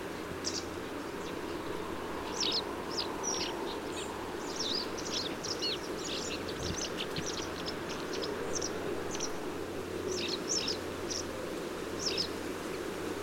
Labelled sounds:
White Wagtail (Motacilla alba)
- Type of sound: flight call
- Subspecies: alba
- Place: Gedser, Vesterhave, Falster, Denmark
- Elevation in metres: 8
- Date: 2017-08-10 07:06
- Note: Sparrowhawk (Accipiter nisus) hunts/fly through the area - a white wagtail sees it a gets agitated